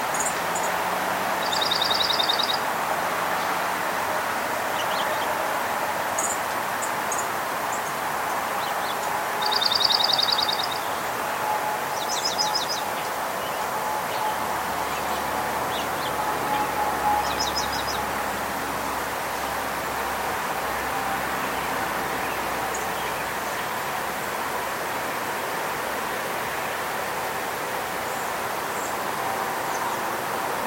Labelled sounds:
Dark-eyed Junco (Junco hyemalis)